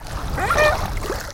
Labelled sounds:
Mute Swan (Cygnus olor)
- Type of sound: call
- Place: Lausanne, Lausanne, Vaud, Switzerland
- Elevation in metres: 380
- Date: 2016-12-25 08:30